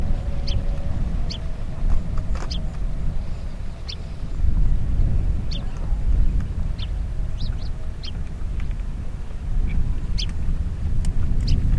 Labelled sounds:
Long-billed Pipit (Anthus similis)
- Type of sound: call
- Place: Dibba Al Fujairah, Fujairah, United Arab Emirates
- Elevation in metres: 20
- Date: 2017-02-01 15:30